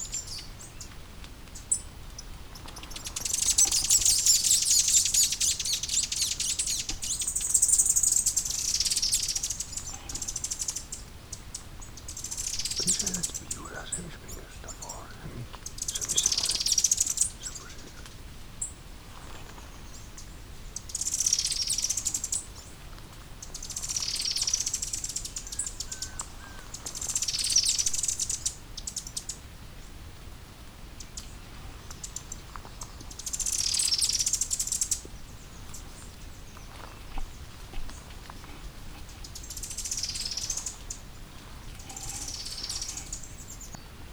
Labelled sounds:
Piura Hemispingus (Sphenopsis piurae)
- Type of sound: chatter